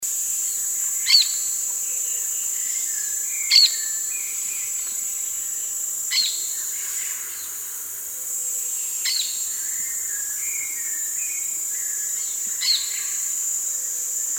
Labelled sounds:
Plain Parakeet (Brotogeris tirica)
- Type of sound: call
- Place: RPPN Frei Caneca, Jaqueira, Pernambuco, Brazil
- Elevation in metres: 400
- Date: 2004-03-23 16:20
- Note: Secondary montane forest - natural calls by bird perched on high emergent